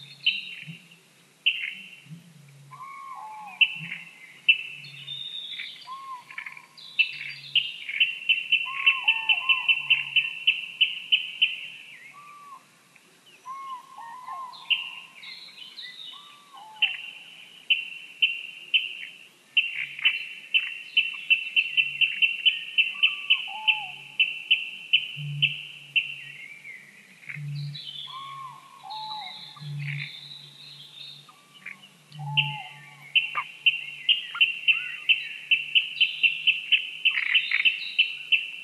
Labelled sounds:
Water Rail (Rallus aquaticus)
- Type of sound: song